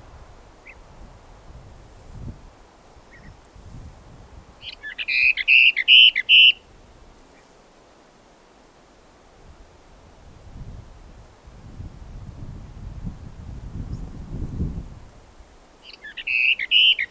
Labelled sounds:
Western Orphean Warbler (Curruca hortensis)
- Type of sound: song